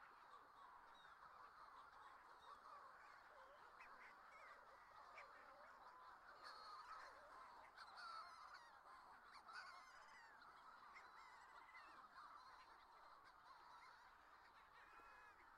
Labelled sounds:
Manx Shearwater (Puffinus puffinus)
- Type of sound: call